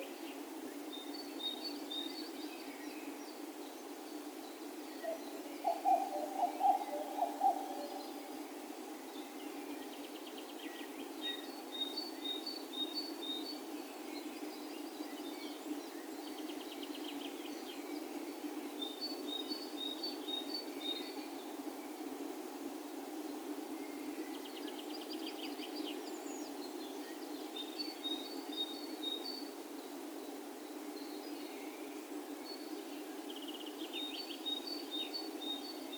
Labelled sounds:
European Robin (Erithacus rubecula)
- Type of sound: song